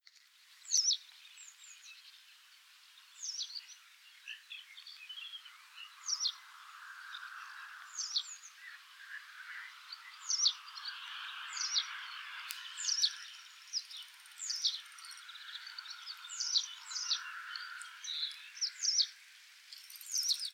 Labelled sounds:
Citrine Wagtail (Motacilla citreola)
- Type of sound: call
- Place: Gießen (near Hungen), Gießen, Hessen, Germany
- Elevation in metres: 130
- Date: 2020-04-27 16:00